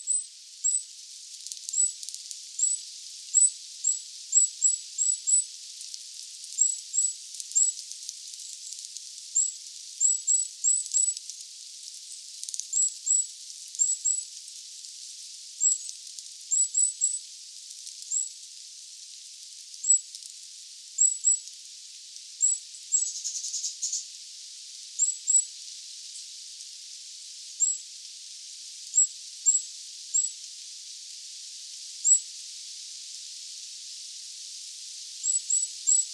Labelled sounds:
Goldcrest (Regulus regulus)
- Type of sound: call
- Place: Gedser, Gedser bird observatory and ringing station (GFU), Denmark
- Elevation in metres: 2
- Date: 2010-09-29 07:42